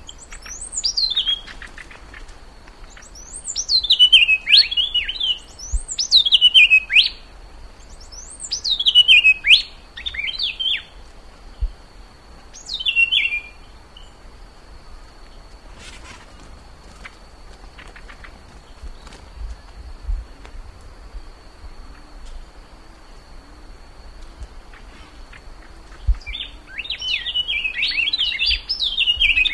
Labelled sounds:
Grey-breasted Wood Wren (Henicorhina leucophrys)